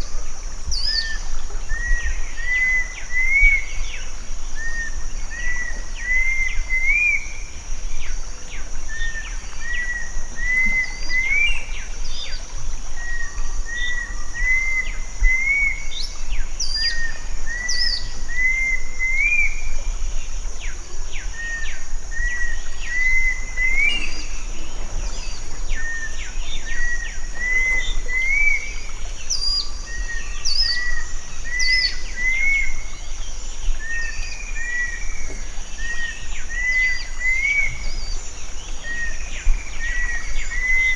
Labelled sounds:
Cinnamon Attila (Attila cinnamomeus)
- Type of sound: song